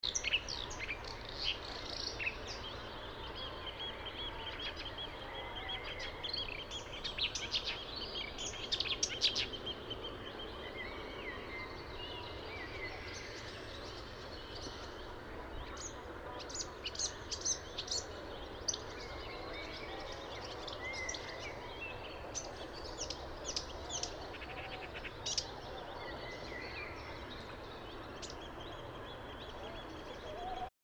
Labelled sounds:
Marsh Warbler (Acrocephalus palustris)
- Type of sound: song
- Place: Tierp, Uppsala län, Sweden
- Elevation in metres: 0
- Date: 2016-05-29 18:00